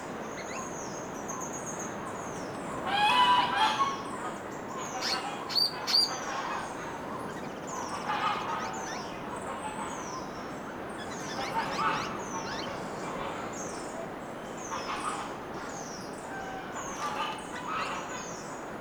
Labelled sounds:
Seychelles Paradise Flycatcher (Terpsiphone corvina)
- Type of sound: call
- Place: La Passe, La Digue, Seychelles
- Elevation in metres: 20
- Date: 2022-02-20 16:00